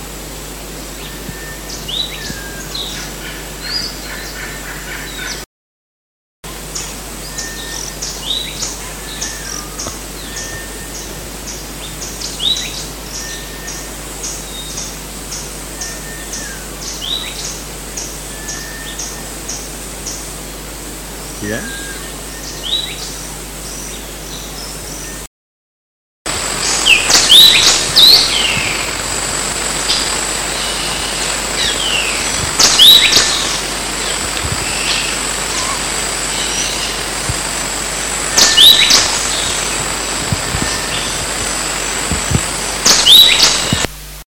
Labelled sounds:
White-lored Euphonia (Euphonia chrysopasta)
- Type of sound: song